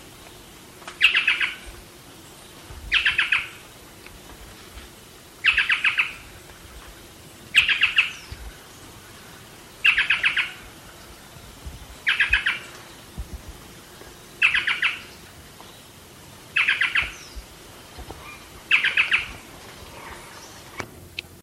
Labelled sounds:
Rufous-vented Tapaculo (Scytalopus femoralis)
- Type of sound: song